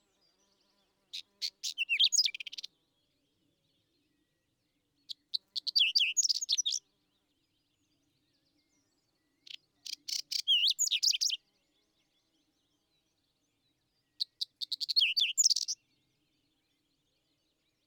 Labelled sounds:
Whinchat (Saxicola rubetra)